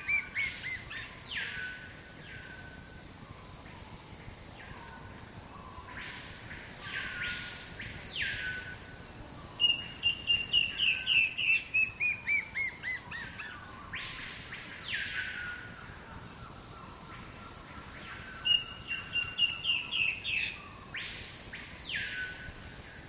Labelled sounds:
Imeri Warbling Antbird (Hypocnemis flavescens)
- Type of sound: song